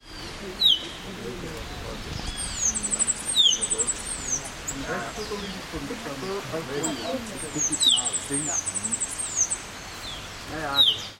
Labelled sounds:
Thick-billed Euphonia (Euphonia laniirostris)
- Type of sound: song
- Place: Altamira, Barinas, Venezuela
- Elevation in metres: 120
- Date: 2012-11-30 00:00